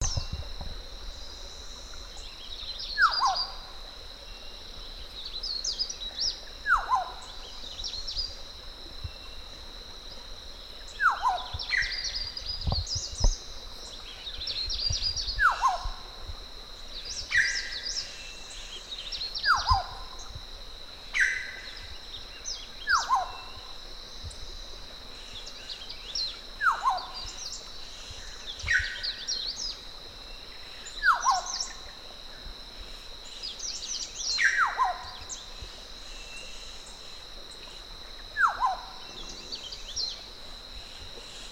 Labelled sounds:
Grey-collared Oriole (Oriolus forsteni)
- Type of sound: song
- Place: Seram: Manusela NP, Indonesia
- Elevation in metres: 100
- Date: 2017-09-18 08:00